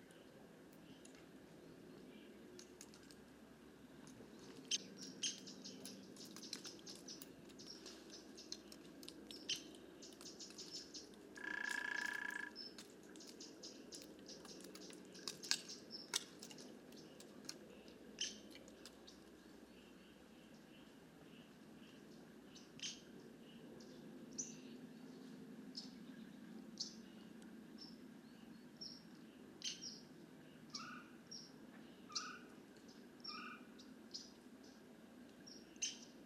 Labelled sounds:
Ladder-backed Woodpecker (Dryobates scalaris)